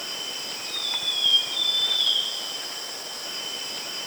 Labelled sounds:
Grey-headed Babbler (Stachyris poliocephala)
- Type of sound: song
- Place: Peninsular Malaysia (near Simpang Pertang), Negeri Sembilan, Malaysia
- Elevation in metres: 120
- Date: 1984-08-07 09:40